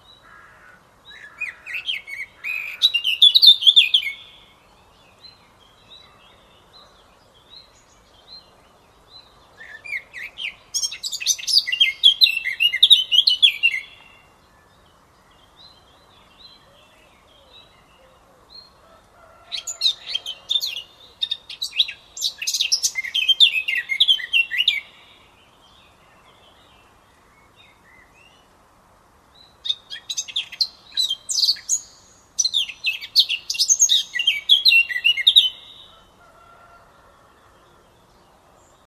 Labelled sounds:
Eurasian Blackcap (Sylvia atricapilla)
- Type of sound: song